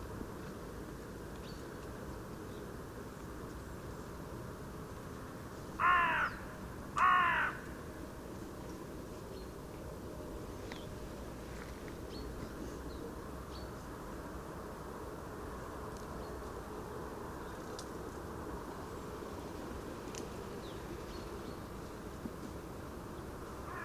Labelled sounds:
Carrion Crow (Corvus corone)
- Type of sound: call